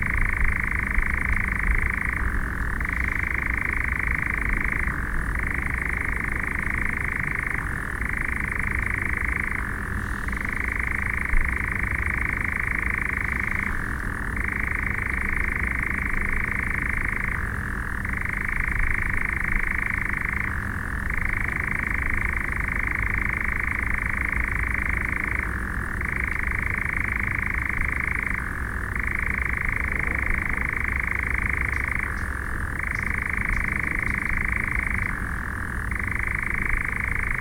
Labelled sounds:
European Nightjar (Caprimulgus europaeus)
- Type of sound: song